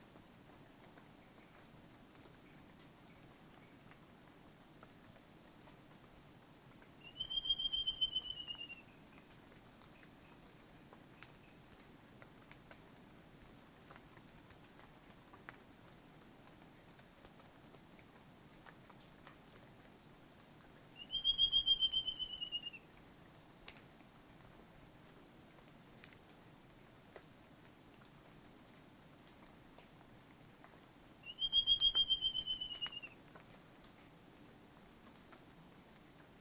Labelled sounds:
Slaty-crowned Antpitta (Grallaricula nana)
- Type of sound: song